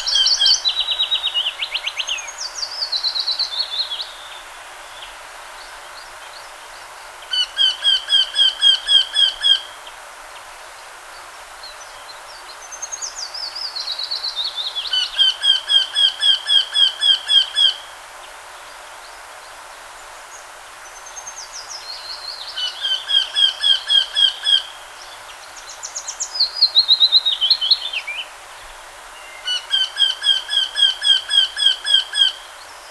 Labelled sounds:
Eurasian Wryneck (Jynx torquilla)
- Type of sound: song